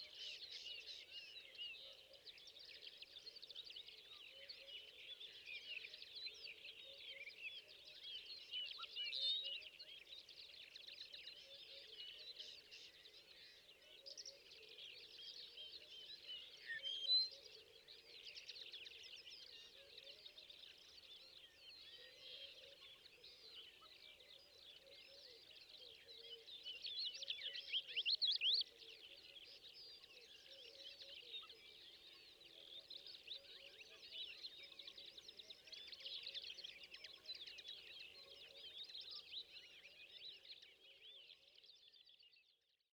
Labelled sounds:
Dupont's Lark (Chersophilus duponti)
- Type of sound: call